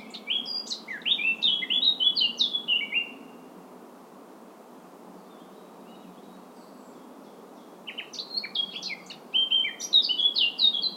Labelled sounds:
Eurasian Blackcap (Sylvia atricapilla)
- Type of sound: song